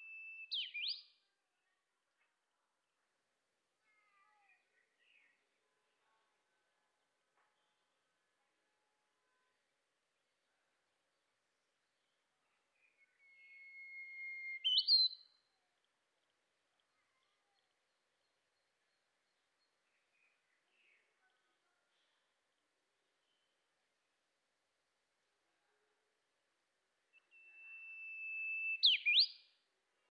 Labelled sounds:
Brown-flanked Bush Warbler (Horornis fortipes)
- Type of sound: song